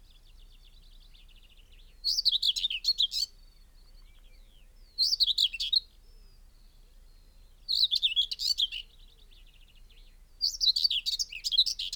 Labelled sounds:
Common Whitethroat (Curruca communis)
- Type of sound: song